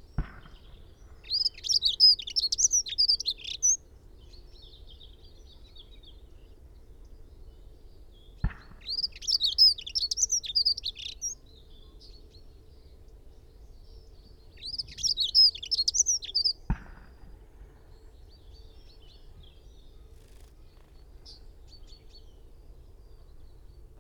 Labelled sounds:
Dunnock (Prunella modularis)
- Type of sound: song